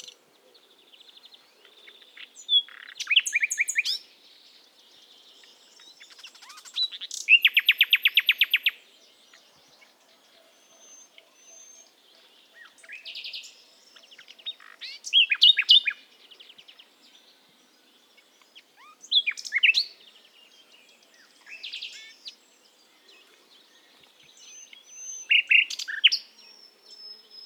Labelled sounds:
Common Nightingale (Luscinia megarhynchos)
- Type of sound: song